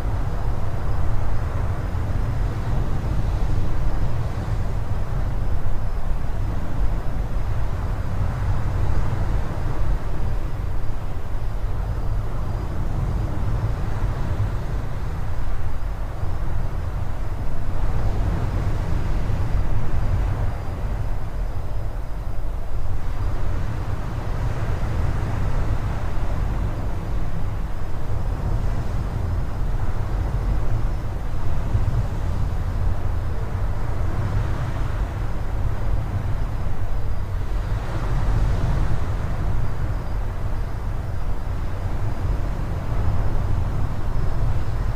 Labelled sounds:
White-rumped Swift (Apus caffer)